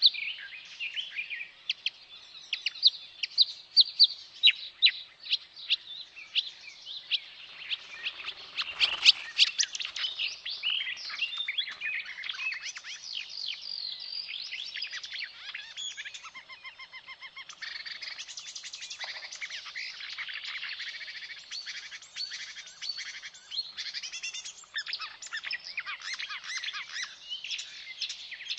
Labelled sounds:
Marsh Warbler (Acrocephalus palustris)
- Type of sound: song